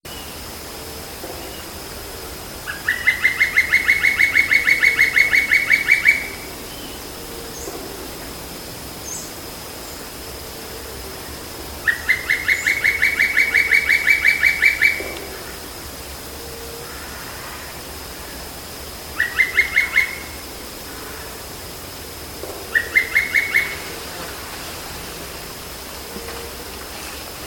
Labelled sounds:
White-eyed Attila (Attila bolivianus)
- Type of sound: call
- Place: Rosário Oeste, Mato Grosso, Brazil
- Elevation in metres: 200
- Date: 2013-08-06 08:00